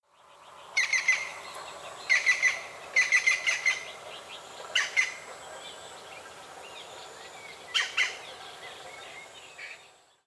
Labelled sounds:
European Green Woodpecker (Picus viridis)
- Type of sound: call, flight call
- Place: Torano, TE, Italy
- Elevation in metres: 190
- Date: 2017-06-23 19:00
- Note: Call given first in flight and then after "landing" on a poplar